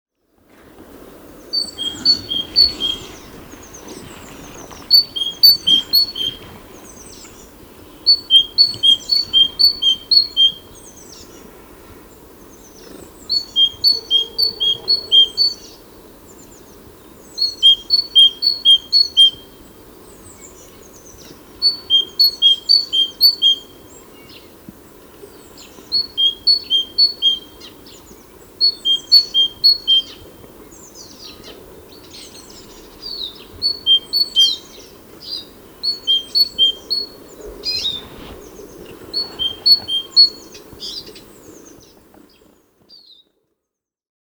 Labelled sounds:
Great Tit (Parus major)
- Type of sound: song
- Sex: male
- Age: adult
- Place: Høsbjør, Ringsaker, County of Hedmark, Norway
- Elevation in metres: 150
- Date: 2020-02-23 10:30